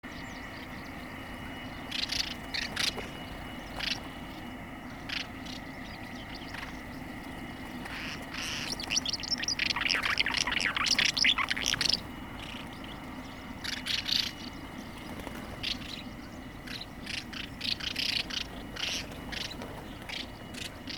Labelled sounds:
Siberian House Martin (Delichon lagopodum)
- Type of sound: alarm call, flight call, song
- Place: Khonuu, Momskiy Natsional'nyy Ulus, Respublika Sakha (Yakutiya), Russian Federation
- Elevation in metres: 200
- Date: 2021-06-07 06:00